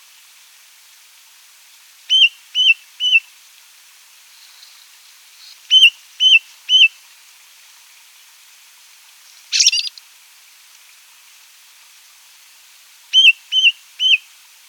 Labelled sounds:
Ring Ouzel (Turdus torquatus)
- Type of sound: song
- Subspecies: torquatus
- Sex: male
- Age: adult
- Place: Hambleton District (near Swainby), North Yorkshire, England, United Kingdom
- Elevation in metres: 300
- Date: 2017-04-16 10:30
- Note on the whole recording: This bird is singing the Type 1 (homologous) simple song that is typical of the dialect associated with Ring Ouzels that breed along the western edge of the Cleveland Hills. Also several loud bursts of complex song can be heard interspersed with the simple song – the complex song of T.t.torquatus appears to be totally random in structure and is made up on the spot. Recording by Chris Tyas